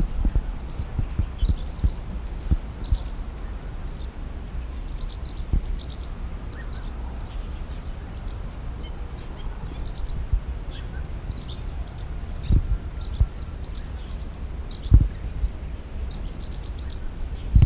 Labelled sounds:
Grey-throated Martin (Riparia chinensis)
- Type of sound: flight call